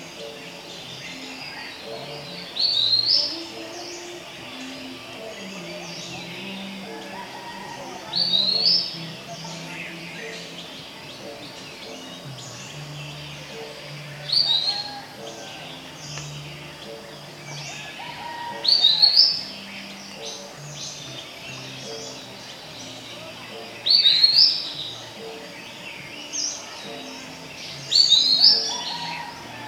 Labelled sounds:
Grey-headed Canary-flycatcher (Culicicapa ceylonensis)
- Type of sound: song